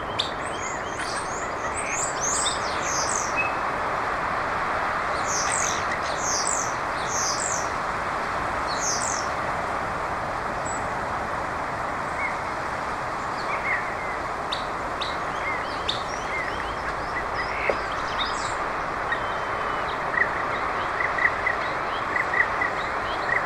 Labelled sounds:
Common Starling (Sturnus vulgaris)
- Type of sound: song